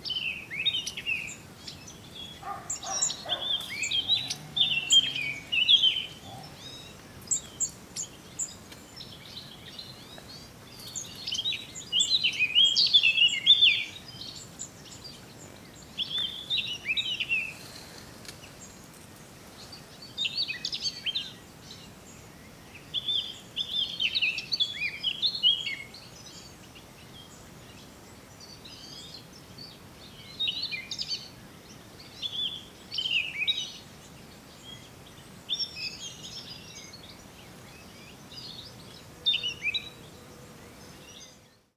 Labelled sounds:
Eurasian Blackcap (Sylvia atricapilla)
- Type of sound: song